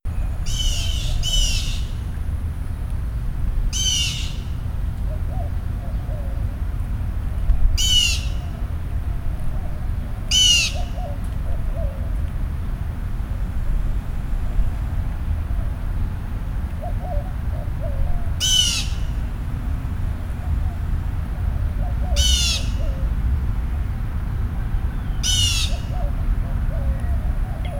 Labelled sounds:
Blue Jay (Cyanocitta cristata)
- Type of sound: song
- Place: Texas (near Houston), Harris County, Texas, United States
- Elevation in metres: 10
- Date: 2017-07-15 06:52
- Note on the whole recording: I merged four recordings taken over about 1 hour for this upload; many if not all of the jays herein were the same individuals. Recording was normalized to -3 dB